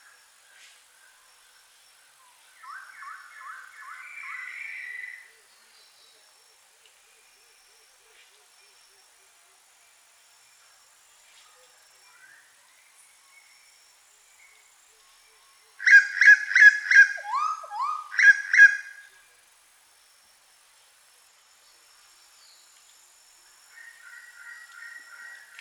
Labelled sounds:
Raggiana Bird-of-paradise (Paradisaea raggiana)
- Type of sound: call